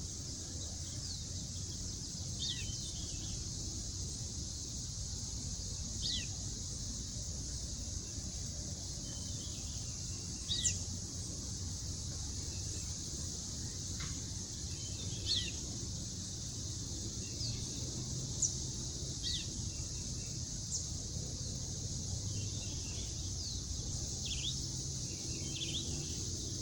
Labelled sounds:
Crimson-backed Tanager (Ramphocelus dimidiatus)
- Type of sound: call, song
- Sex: male
- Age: adult
- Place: Albrook, west of Panama City, Panama
- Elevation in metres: 50
- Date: 2020-06-25 08:08
- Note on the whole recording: An adult male was perched on a metal antenna tower about 5 m above my head. He first sang a little airy call, then a sweet short song (starting at 0:34). Traffic hum from downhill, plus insect noise, is audible